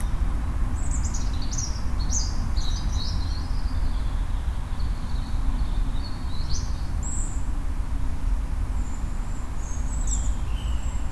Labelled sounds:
European Robin (Erithacus rubecula)
- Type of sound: song
- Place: Dziki Park Angielski na Gocławiu (near Warszawa), Warszawa, Mazowieckie, Poland
- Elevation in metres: 80
- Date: 2024-03-13 05:30